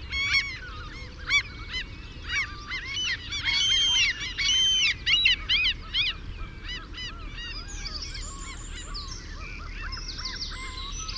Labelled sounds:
Common Gull (Larus canus)